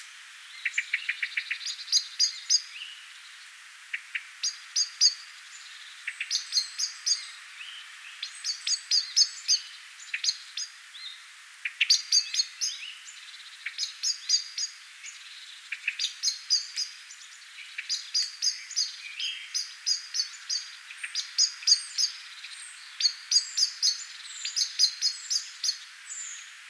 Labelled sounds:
Common Blackbird (Turdus merula)
- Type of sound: call, warning
- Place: Falsterbo bird observatory and ringing station, Sweden
- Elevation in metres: 10
- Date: 2019-03-31 18:24